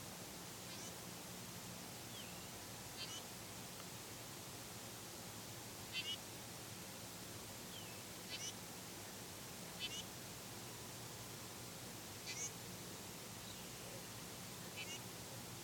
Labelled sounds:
Trumpeter Finch (Bucanetes githagineus)
- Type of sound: flight call, nocturnal flight call
- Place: Province de Boulemane, Fès-Meknès, Morocco
- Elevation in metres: 950
- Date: 2020-05-23 03:55